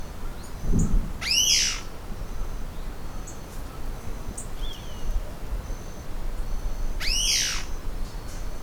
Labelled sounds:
Tufted Antshrike (Mackenziaena severa)
- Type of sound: call
- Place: Paraje María Soledad, Dpto Gral Belgrano, Misiones, Argentina
- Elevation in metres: 340
- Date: 2014-07-26 10:00
- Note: Un individuo vocalizando desde el estrato bajo próximo al borde de selva, en Reserva Natural Mainumby, Paraje María Soledad, Km 68, depto. Gral Belgrano, Misiones